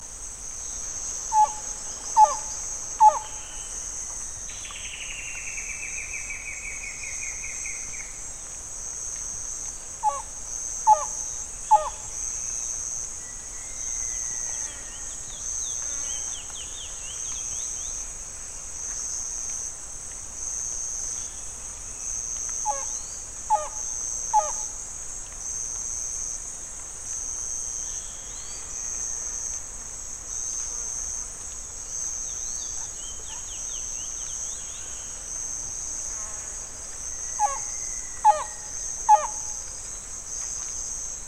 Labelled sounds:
Amazonian Antpitta (Hylopezus berlepschi)
- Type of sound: song
- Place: Carajás, Salobo area, Pará, Brazil
- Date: 2005-01-14 14:00
- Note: ID certainty 100%. (Archiv. tape 354 side A track 36 seq. A)